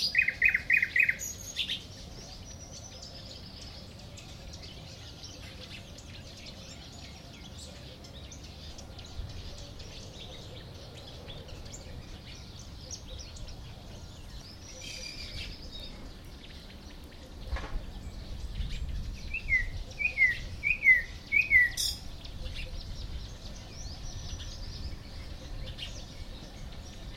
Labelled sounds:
Common Nightingale (Luscinia megarhynchos)
- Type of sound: song